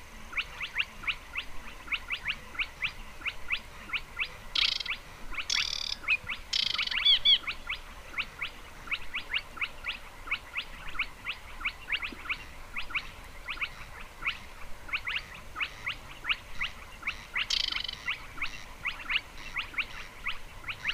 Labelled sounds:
Aquatic Warbler (Acrocephalus paludicola)
- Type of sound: night song